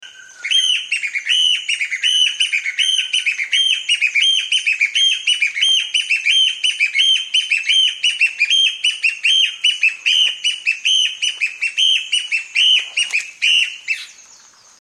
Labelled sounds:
White-breasted Mesite (Mesitornis variegatus)
- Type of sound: call
- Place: Ampijoroa Station, Ankarafonsika NP, Mahajanga Prov., Madagascar
- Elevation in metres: 120
- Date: 2010-11-22 5:56